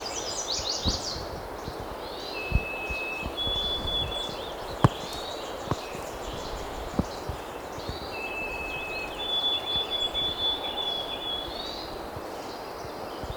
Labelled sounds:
White-throated Sparrow (Zonotrichia albicollis)
- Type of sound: song
- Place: Tumbler Ridge, Canada
- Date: 2016-06-14 04:15
- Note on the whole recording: Song type: Lascending. Stroph Type: Doublet